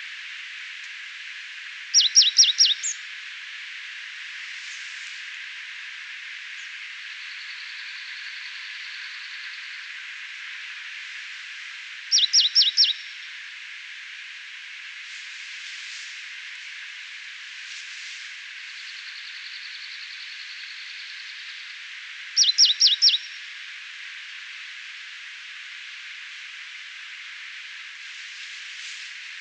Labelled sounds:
Dusky Warbler (Phylloscopus fuscatus)
- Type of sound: song